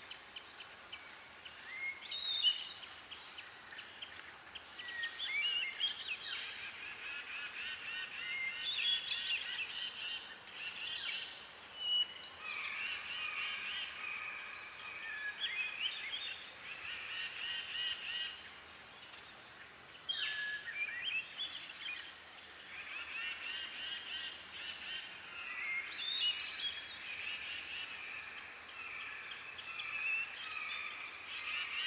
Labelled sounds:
Hermit Thrush (Catharus guttatus)